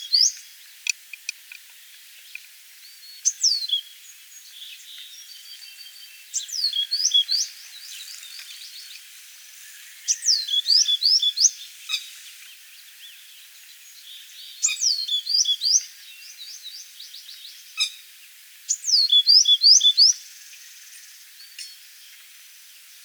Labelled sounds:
Bewick's Wren (Thryomanes bewickii)